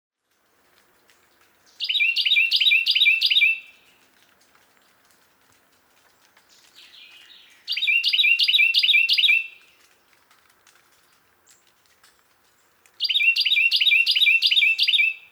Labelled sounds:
Carolina Wren (Thryothorus ludovicianus)
- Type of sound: song
- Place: Oak Hammock Trail, Merritt Island NWR, Brevard County, Florida, United States
- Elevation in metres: 0
- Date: 2014-03-06 09:11